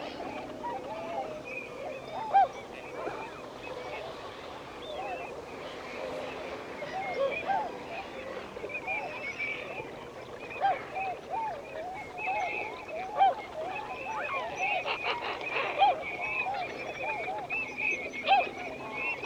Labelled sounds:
Tundra Swan (Cygnus columbianus)